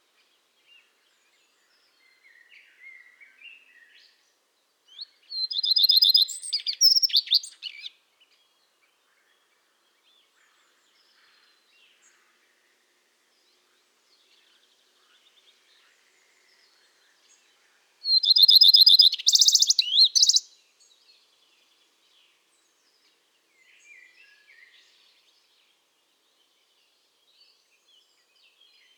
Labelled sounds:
Common Redstart (Phoenicurus phoenicurus)
- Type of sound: song